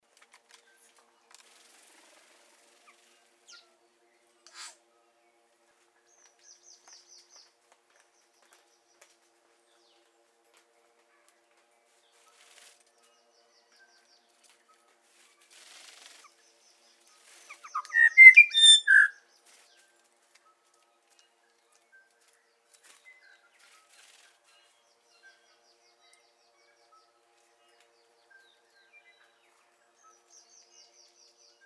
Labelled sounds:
New Zealand Bellbird (Anthornis melanura)
- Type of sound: call, song
- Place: Tiritiri Matangi Island, New Zealand
- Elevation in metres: 60
- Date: 2015-11-25 12:00
- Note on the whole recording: Natural vocalizations from several individuals as a presumed alpha male chased off others from a feeding station in understory of native forest